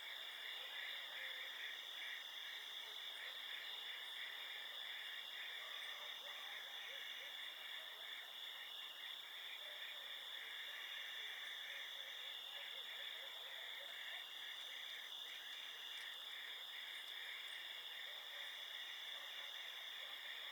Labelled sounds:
European Bee-eater (Merops apiaster)
- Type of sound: nocturnal flight call